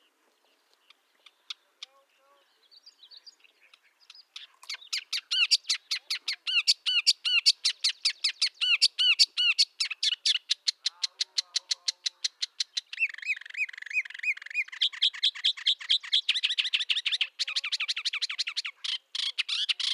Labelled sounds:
Thick-billed Warbler (Arundinax aedon)
- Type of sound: song
- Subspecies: rufescens
- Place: Tunkinsky District, Buryatiya Republits, Russian Federation
- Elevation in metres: 700
- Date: 2013-06-09 07:00
- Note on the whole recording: Sparse riverine shrub. Normalised, 8dB NR, 12dB HP 800Hz